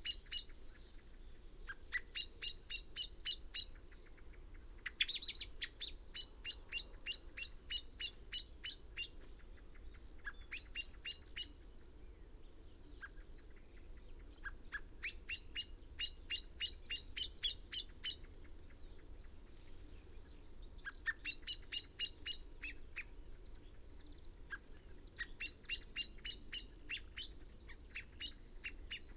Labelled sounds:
Common Blackbird (Turdus merula)